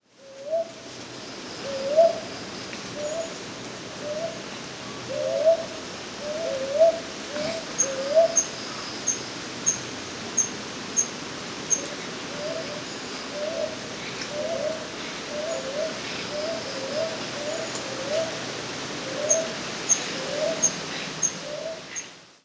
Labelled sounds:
Brown Hawk-Owl (Ninox scutulata)
- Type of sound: duet, song
- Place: Koh Surin, Mai Ngam Campsite (near Amphoe Khura Buri, Chang Wat Phang-nga, Thailand
- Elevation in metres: 2
- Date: 2023-12-31 00:30
- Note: 3 birds. Waves on the beach, falling leaves. National park with mixed vegetation, a few old trees